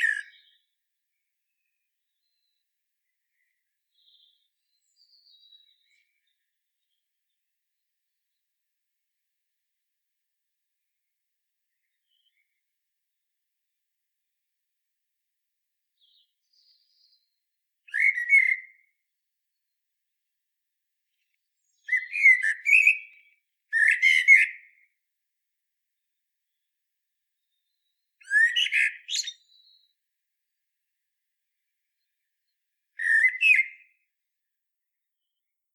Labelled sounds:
Common Blackbird (Turdus merula)
- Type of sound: song